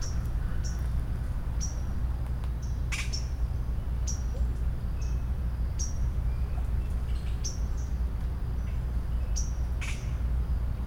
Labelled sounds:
Northern Waterthrush (Parkesia noveboracensis)
- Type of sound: song
- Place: Costa del Este, near Panama City, Panama
- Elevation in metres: 0
- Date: 2017-02-27 10:39
- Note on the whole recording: Waterthrush was foraging along lower Rio Matias Hernandez. Panama Flycatcher (2:07) and Osprey (3:16) also sang. Some background noise from wind and traffic